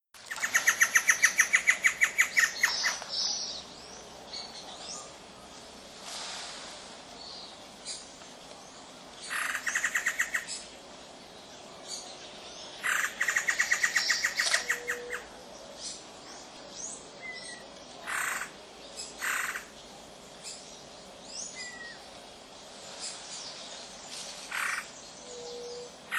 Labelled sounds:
Great Antshrike (Taraba major)
- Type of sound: begging call, call
- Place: Alto dos Ypes, Mogi-Guaçu-SP, Brazil
- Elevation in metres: 650
- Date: 2018-07-15 08:41